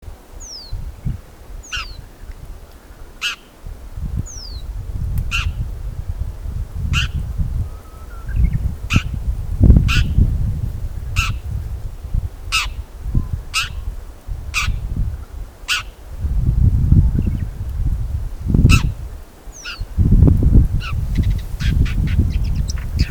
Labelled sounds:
Brown Shrike (Lanius cristatus)
- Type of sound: call, song
- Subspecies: confusus
- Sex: male
- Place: Khasanskiy rayon, Primorskiy kray, Russian Federation
- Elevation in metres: 130
- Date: 2015-05-07 08:30